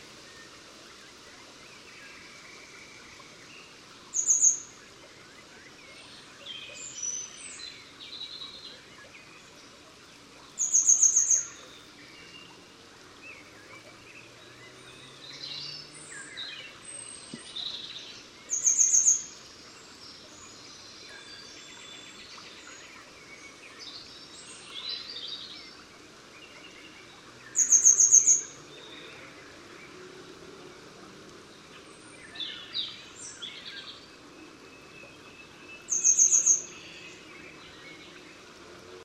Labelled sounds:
Grey Wagtail (Motacilla cinerea)
- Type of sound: song